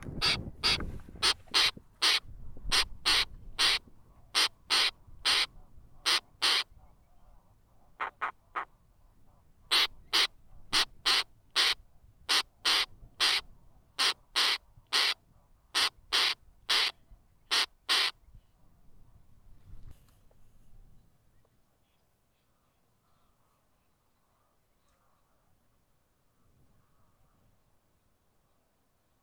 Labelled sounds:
Wilson's Storm Petrel (Oceanites oceanicus)
- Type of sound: song
- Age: adult
- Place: Mayes island, France
- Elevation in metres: 20
- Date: 2022-01-12 00:00